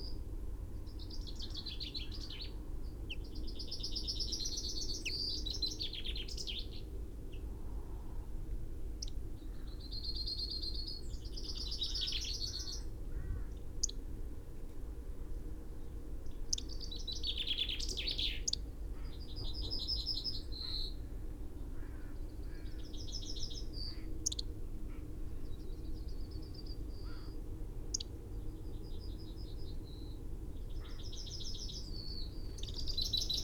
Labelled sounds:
Yellowhammer (Emberiza citrinella)